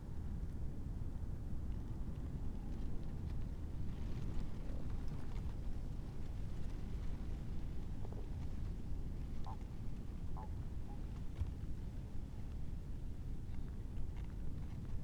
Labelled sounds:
Common Frog (Rana temporaria)
- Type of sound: advertisement call